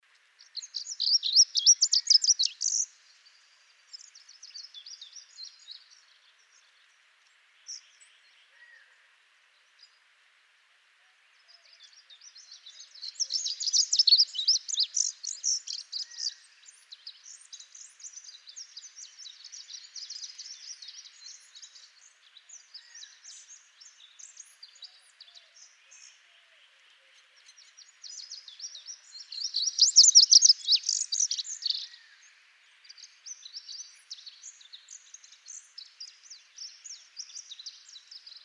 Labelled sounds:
Lazuli Bunting (Passerina amoena)
- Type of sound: song
- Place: Portal, Arizona, United States
- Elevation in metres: 1400
- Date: 2015-05-01 18:10
- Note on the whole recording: songs in evening from migrants in mesquite scrub near riparian and bird feeders